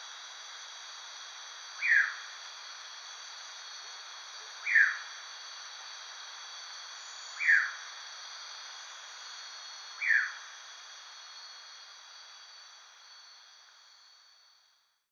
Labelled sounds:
Pauraque (Nyctidromus albicollis)
- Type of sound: call